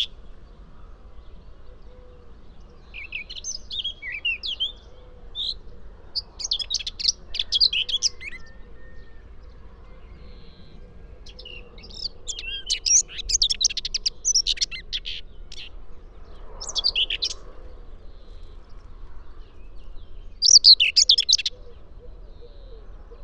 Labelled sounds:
Common Whitethroat (Curruca communis)
- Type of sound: song